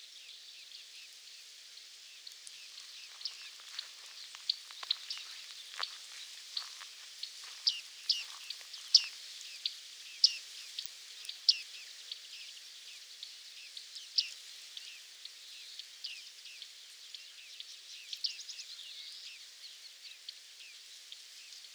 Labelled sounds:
Bearded Reedling (Panurus biarmicus)
- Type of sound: call
- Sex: male
- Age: adult
- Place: Segrià (near Utxesa), Lleida, Catalunya, Spain
- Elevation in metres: 150
- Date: 2023-03-26 10:40